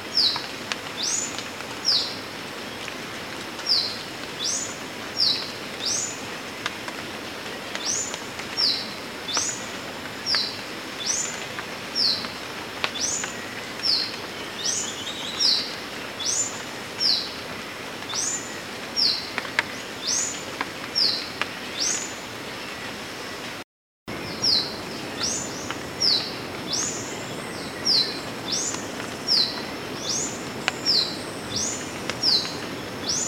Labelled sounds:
Yellow-throated Bush Tanager (Chlorospingus flavigularis)
- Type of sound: dawn song